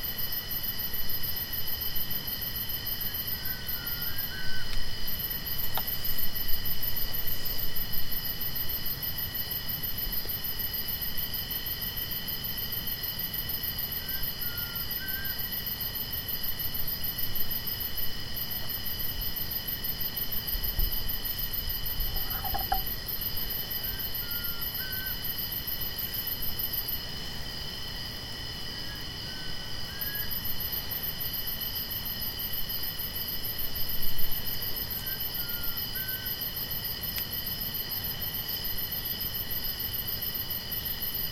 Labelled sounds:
Chestnut-crowned Antpitta (Grallaria ruficapilla)
- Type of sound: song